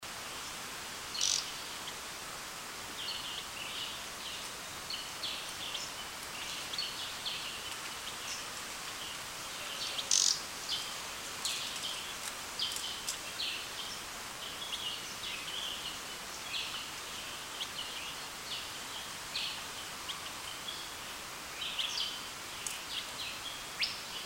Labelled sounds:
Taiga Flycatcher (Ficedula albicilla)
- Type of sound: call
- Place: Kaeng Krachan National Park, Ban Krang, KM 15-18, Phetchaburi, Thailand
- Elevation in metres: 320
- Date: 2012-12-13 11:48
- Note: Trilling calls from a bird in one of the trees on the open campground area